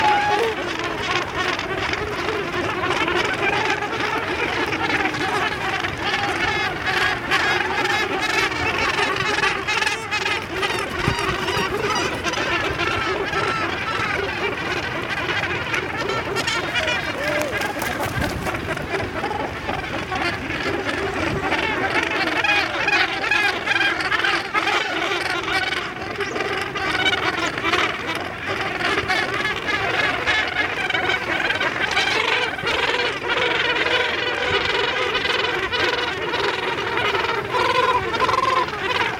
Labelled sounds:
Cape Gannet (Morus capensis)
- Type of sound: call, flight call
- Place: Bird Island, South Africa
- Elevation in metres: 10
- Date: 2015-08-12 17:00
- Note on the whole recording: 'Roar' of sound coming from a large breeding colony